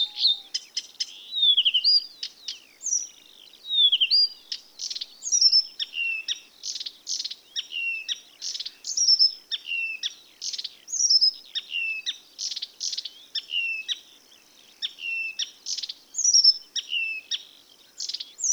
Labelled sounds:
Blyth's Reed Warbler (Acrocephalus dumetorum)